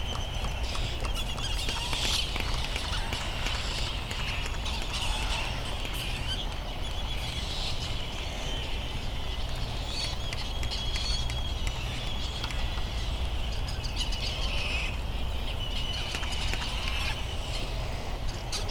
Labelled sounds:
Laysan Albatross (Phoebastria immutabilis)